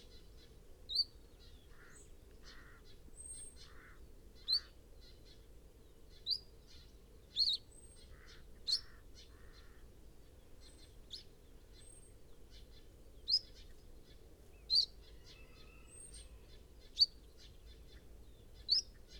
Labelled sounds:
Common Chiffchaff (Phylloscopus collybita)
- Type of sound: call